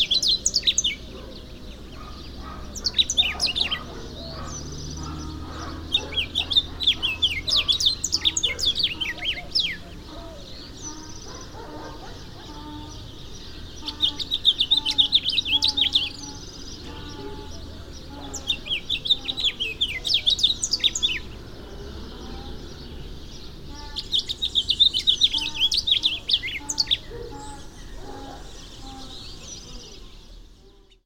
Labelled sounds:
House Finch (Haemorhous mexicanus)
- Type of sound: song